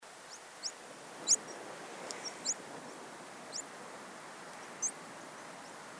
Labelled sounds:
White-winged Diuca Finch (Diuca speculifera)
- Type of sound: flight call
- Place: Huarochirí, Junín, Peru
- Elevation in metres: 4800
- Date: 2015-07-15 11:00
- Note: Calls from a bird as is flew low over peat bog